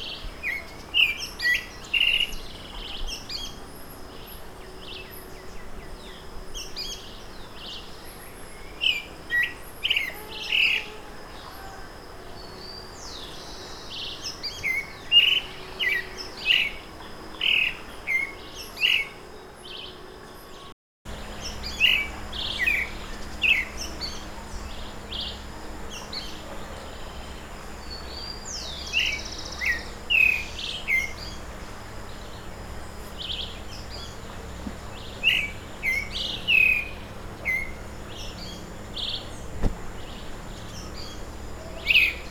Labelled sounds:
Creamy-bellied Thrush (Turdus amaurochalinus)
- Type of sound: song